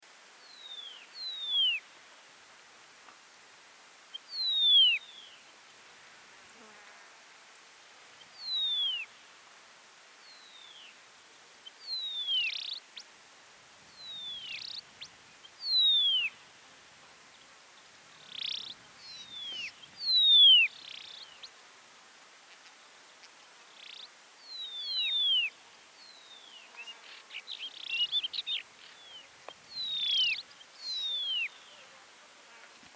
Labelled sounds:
Eastern Long-billed Lark (Certhilauda semitorquata)
- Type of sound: song
- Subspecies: semitorquata
- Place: nr Daggakraal, Pixley Ka Seme Local Municipality, Eastvaal District Council, Mpumalanga, South Africa
- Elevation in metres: 1800
- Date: 2019-11-04 08:59